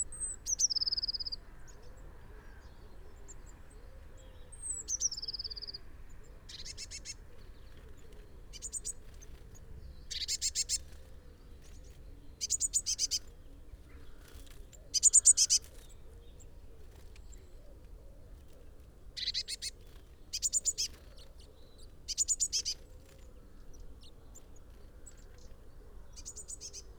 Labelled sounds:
Eurasian Blue Tit (Cyanistes caeruleus)